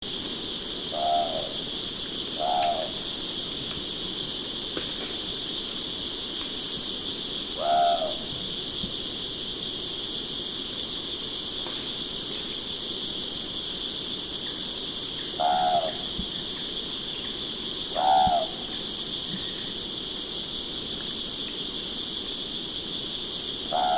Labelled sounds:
Andaman Hawk-Owl (Ninox affinis)
- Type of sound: song
- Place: Chiriya Tappu, South Andaman, India
- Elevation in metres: 20
- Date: 2006-12-13 19:10